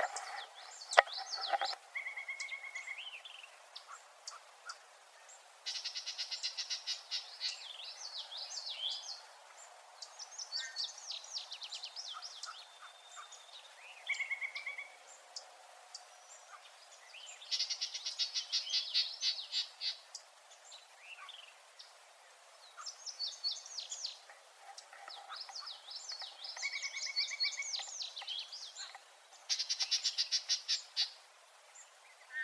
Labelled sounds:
Yellow-breasted Chat (Icteria virens)
- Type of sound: song